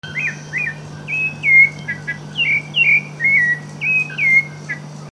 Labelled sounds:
Rufous-bellied Thrush (Turdus rufiventris)
- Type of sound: song
- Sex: male
- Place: Alto Ribeira State Park (PETAR), São Paulo State, Brazil
- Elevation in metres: 550
- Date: 2008-10-30 09:00